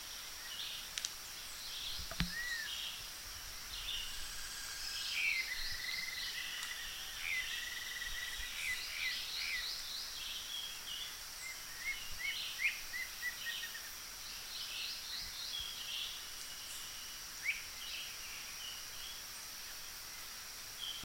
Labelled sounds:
Swainson's Flycatcher (Myiarchus swainsoni)
- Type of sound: song